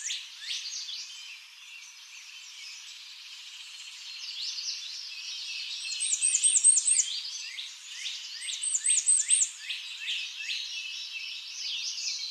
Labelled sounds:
Cape May Warbler (Setophaga tigrina)
- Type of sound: song